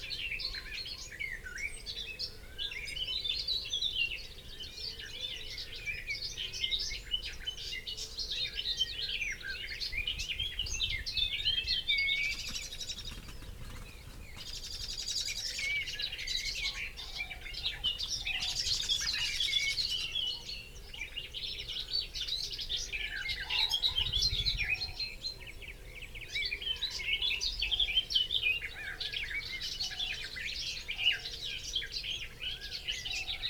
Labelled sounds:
Garden Warbler (Sylvia borin)
- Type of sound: song